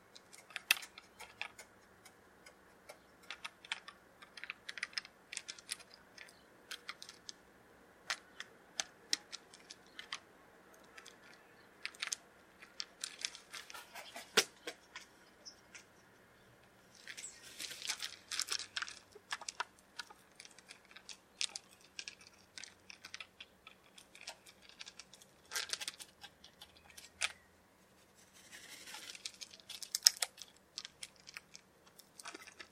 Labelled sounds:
Hooded Crow (Corvus cornix)